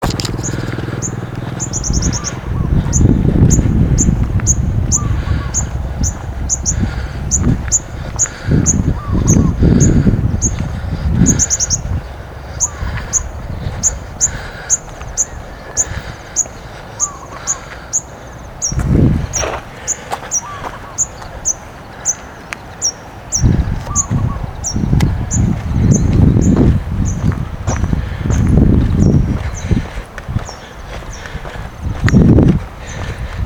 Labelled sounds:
Crimson Sunbird (Aethopyga siparaja)
- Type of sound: call
- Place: tx. Ninh Hòa, Khánh Hòa, Vietnam
- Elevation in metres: 10
- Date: 2015-12-25 08:30